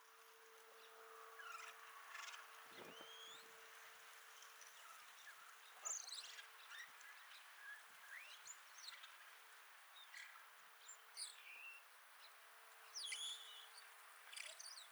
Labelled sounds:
Chestnut-bellied Starling (Lamprotornis pulcher)
- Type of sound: song
- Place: AGHRYMET, Niamey, Niger
- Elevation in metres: 180
- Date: 2017-01-14 14:15
- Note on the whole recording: Single bird singing from within a palm tree, first softly, then louder